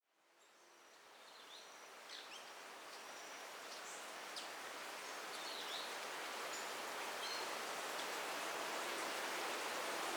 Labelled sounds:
Crested Ant Tanager (Habia cristata)
- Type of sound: call
- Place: Antioquia, Municipio de Yarumal, Vereda Corcovado, carretera entre el Alto de Ventanas y el Cedro, Finca Villa Nueva., Colombia
- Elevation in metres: 2100
- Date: 2013-05-24 12:10
- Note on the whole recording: Bosque al margen del rio.Reference:OHMYA _0535